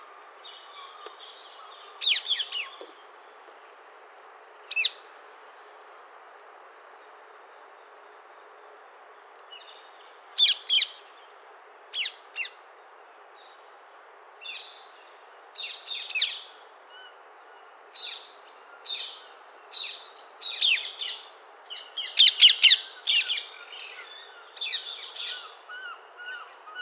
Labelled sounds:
Rose-ringed Parakeet (Psittacula krameri)
- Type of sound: alarm call, call, flight call
- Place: Arrondissement du Havre (near Le Havre), Seine-Maritime, Normandie, France
- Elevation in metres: 30
- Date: 2023-12-14 16:30